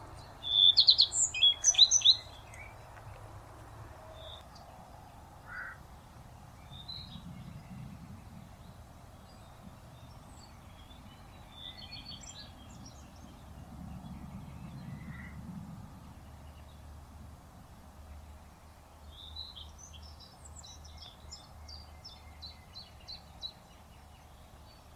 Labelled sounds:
Common Redstart (Phoenicurus phoenicurus)